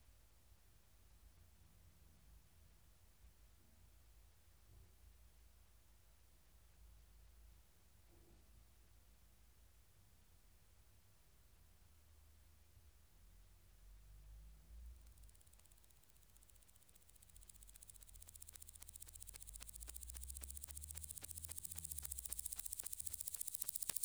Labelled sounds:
Woodland Grasshopper (Omocestus rufipes)
- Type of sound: calling song